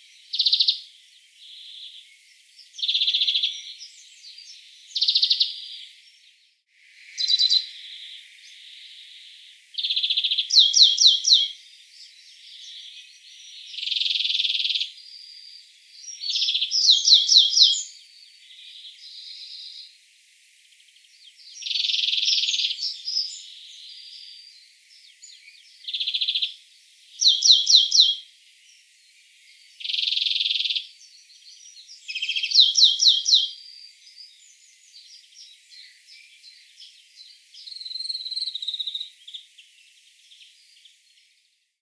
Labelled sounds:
European Greenfinch (Chloris chloris)
- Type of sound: song